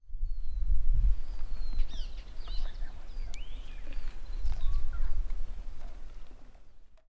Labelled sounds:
Arabian Waxbill (Estrilda rufibarba)
- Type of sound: call
- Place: Al Soudah Waterfall, Saudi Arabia
- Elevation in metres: 2600
- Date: 2022-08-17 09:00